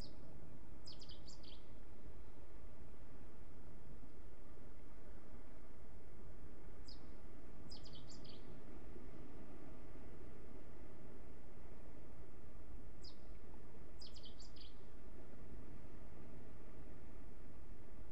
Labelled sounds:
Cetti's Warbler (Cettia cetti)
- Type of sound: song